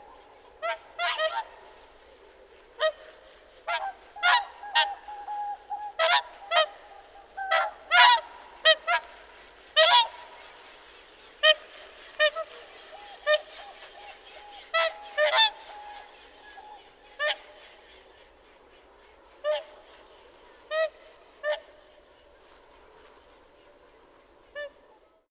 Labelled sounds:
Whooper Swan (Cygnus cygnus)